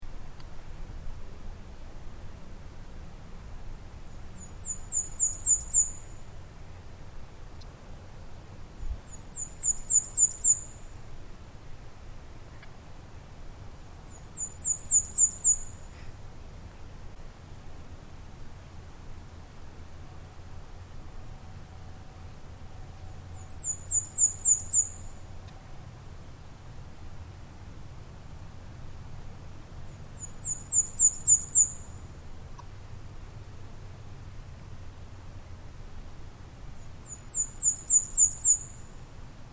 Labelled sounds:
Black-and-white Warbler (Mniotilta varia)
- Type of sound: song
- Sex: male
- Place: Yale-Meyers Forest, Union, Tolland County, Connecticut, United States
- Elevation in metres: 240
- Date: 2014-05-01 17:00
- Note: Calling from small hemlocks. Shortened intervals between vocalizations